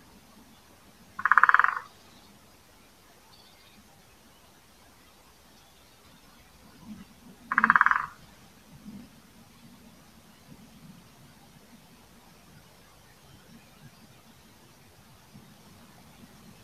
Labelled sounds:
Great Spotted Woodpecker (Dendrocopos major)
- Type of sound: drumming